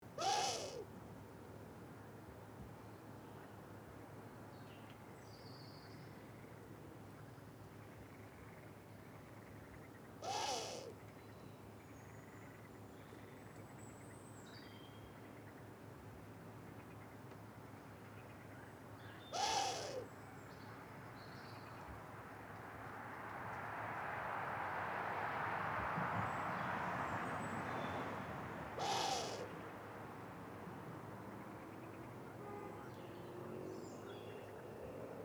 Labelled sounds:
Long-eared Owl (Asio otus)
- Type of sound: call
- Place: Schoorl, Bovenweg (near Schoorl), Bergen, Noord-Holland, Netherlands
- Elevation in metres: 10
- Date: 2021-06-13 22:45